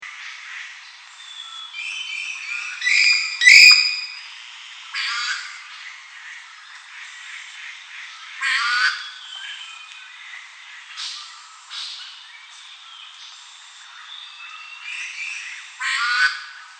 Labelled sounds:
Ratchet-tailed Treepie (Temnurus temnurus)
- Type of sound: song
- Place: Cuc Phuong, Vietnam